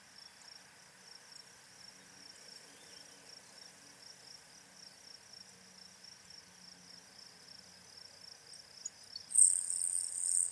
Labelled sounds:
Grasshopper Sparrow (Ammodramus savannarum)
- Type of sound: song